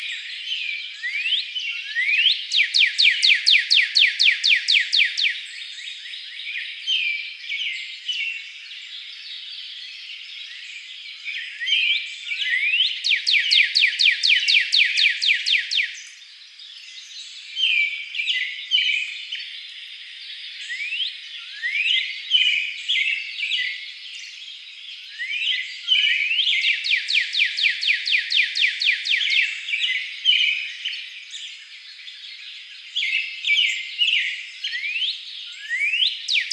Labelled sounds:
Northern Cardinal (Cardinalis cardinalis)
- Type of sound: call
- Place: Hendrix Habitat - Fairview, Williamson County, Tennessee, United States
- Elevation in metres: 260
- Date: 2020-06-25 05:30